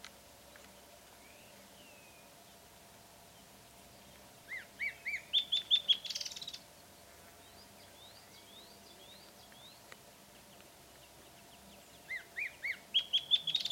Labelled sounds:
Chestnut-vented Warbler (Curruca subcoerulea)
- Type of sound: song
- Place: Mount Zebra NP (near Mount Zebra National Park), Stormberg District, Eastern Cape, South Africa
- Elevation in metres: 1400
- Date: 2014-11-15 11:00
- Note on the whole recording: Bird calling from inside a bush